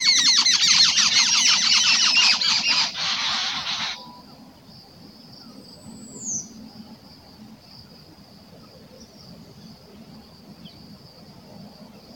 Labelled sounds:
Jungle Babbler (Argya striata)
- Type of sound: alarm call, call
- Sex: female, male, uncertain
- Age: adult
- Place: Chauma Farah, Mathura, Uttar Pradesh, India
- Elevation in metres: 170
- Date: 2021-10-23 07:30